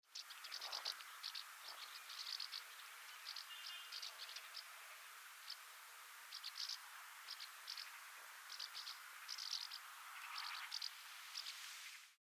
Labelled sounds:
Common House Martin (Delichon urbicum)
- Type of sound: flight call
- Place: Fernelmont, Namur, Wallonie, Belgium
- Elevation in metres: 160
- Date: 2017-06-03 19:45
- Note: A group of ca. 10 birds in flight Background noise (low frequencies) removed and sound amplified. Conversion from WAV to MP3 seems to have decreased the quality of the sound